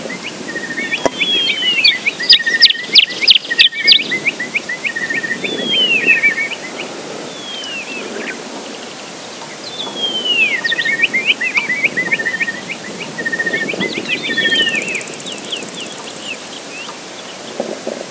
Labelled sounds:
Karoo Long-billed Lark (Certhilauda subcoronata)
- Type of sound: call
- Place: De Hoop rante, Beaufort West, Western Cape, South Africa
- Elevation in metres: 1100
- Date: 2017-11-14 08:30